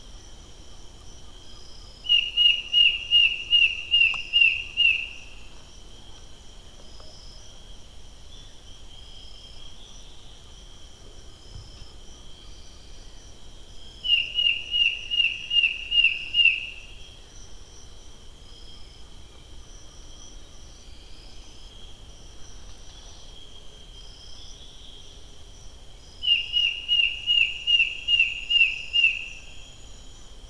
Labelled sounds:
Black-headed Antbird (Percnostola rufifrons)
- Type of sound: song